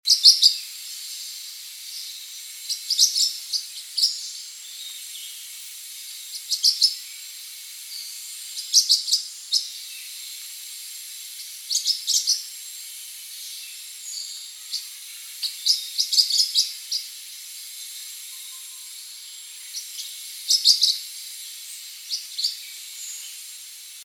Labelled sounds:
Spectacled Parrotlet (Forpus conspicillatus)
- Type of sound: call
- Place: Reserva Río Claro, Colombia
- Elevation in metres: 320
- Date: 2013-03-30